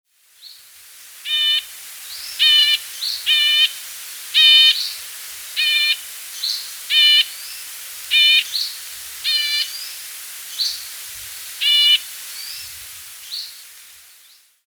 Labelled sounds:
White-cheeked Nuthatch (Sitta leucopsis)
- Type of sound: call
- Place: Kaghan Valley, Pakistan
- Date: 1996-07-03